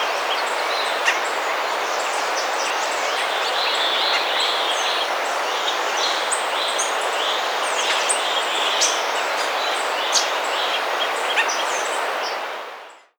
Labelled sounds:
Giant Cowbird (Molothrus oryzivorus)
- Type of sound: call
- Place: Ukuku Rural Lodge, Juntas, Ibague, Tolima, Colombia @ (4.5585, -75.3275), Colombia
- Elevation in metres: 1900
- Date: 2020-07-12 06:00